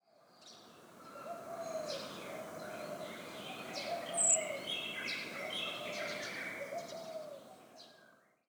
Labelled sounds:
Pale Thrush (Turdus pallidus)
- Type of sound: call, flight call
- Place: Tianlin Community, Shanghai, China
- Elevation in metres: 10
- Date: 2022-11-16 06:29